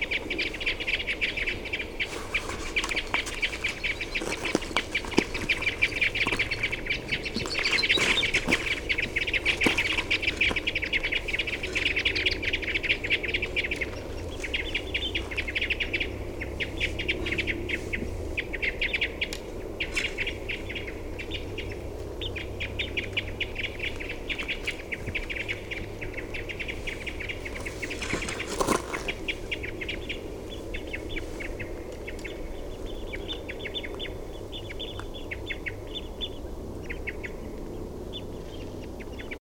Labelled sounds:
Parrot Crossbill (Loxia pytyopsittacus)